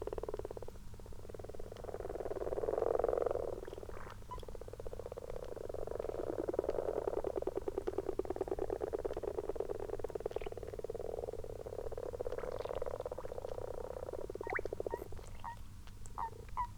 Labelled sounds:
Common Frog (Rana temporaria)
- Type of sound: advertisement call